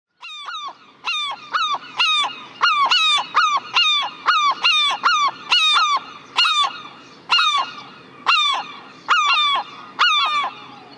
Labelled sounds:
European Herring Gull (Larus argentatus)
- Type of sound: alarm call
- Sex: female, male
- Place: Grönhögen, Öland, Sweden
- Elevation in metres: 0
- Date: 2014-05-30 09:15